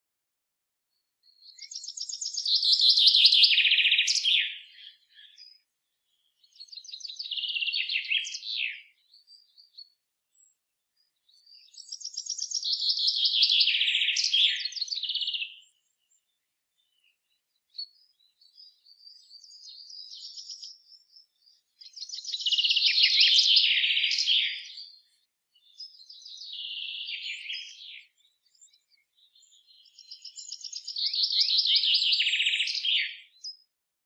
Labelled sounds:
Common Chaffinch (Fringilla coelebs)
- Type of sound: song
- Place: Neubois, Bas-Rhin, Alsace, France
- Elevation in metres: 650
- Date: 2015-04-07 16:26